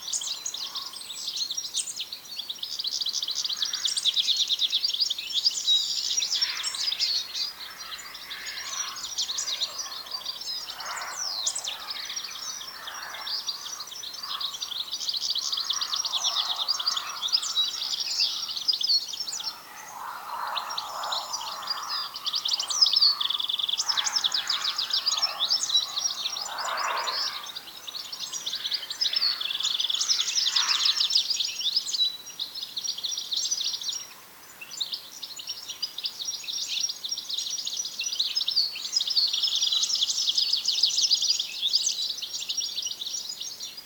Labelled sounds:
European Goldfinch (Carduelis carduelis)
- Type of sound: song